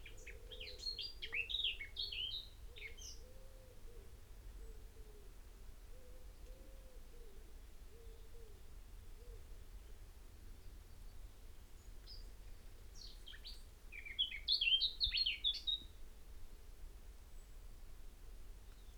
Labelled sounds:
Eurasian Blackcap (Sylvia atricapilla)
- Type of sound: song